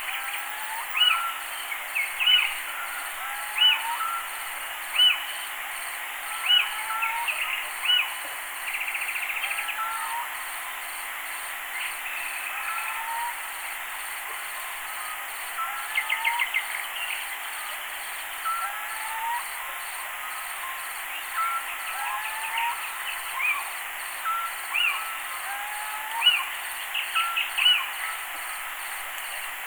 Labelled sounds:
Little Owl (Athene noctua)